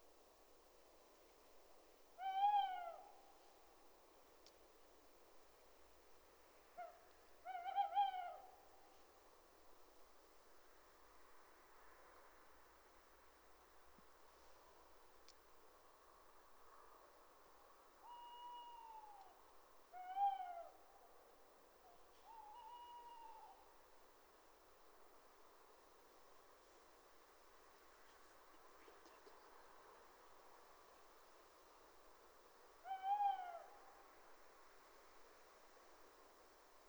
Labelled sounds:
Tawny Owl (Strix aluco)
- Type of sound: duet, song
- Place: F44 - LA-CHAPELLE-SUR-ERDRE, center, France
- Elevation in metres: 30
- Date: 2024-01-06 06:48